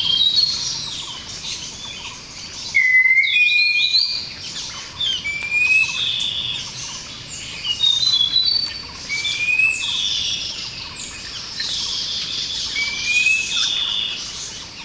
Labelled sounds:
Marbled Wren-Babbler (Turdinus marmoratus)
- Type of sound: song